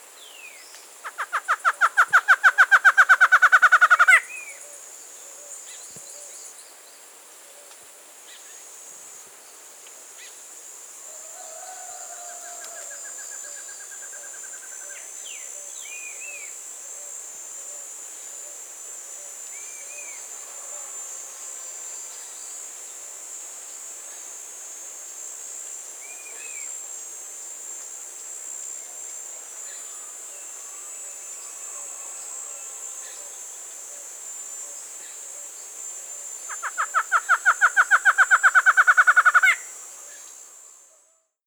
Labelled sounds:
Barred Antshrike (Thamnophilus doliatus)
- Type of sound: song